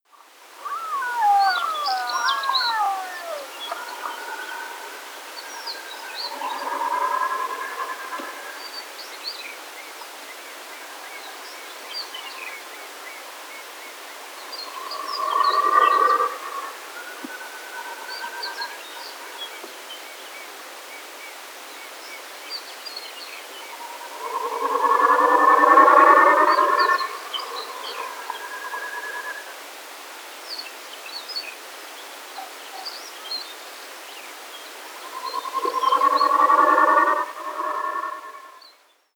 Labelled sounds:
African Snipe (Gallinago nigripennis)
- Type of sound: drumming
- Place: Klerksdorp, Southern DC, North West, South Africa
- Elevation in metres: 1500
- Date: 2019-09-01 06:00
- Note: Starts off with a jackal calling. Birds were displaying for females